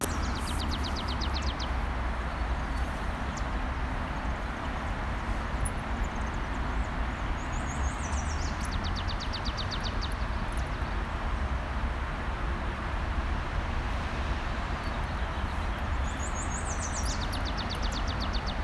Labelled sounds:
Common Yellowthroat (Geothlypis trichas)
- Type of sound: song
- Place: Los Angeles, Los Angeles County, California, United States
- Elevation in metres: 180
- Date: 2021-04-26 08:00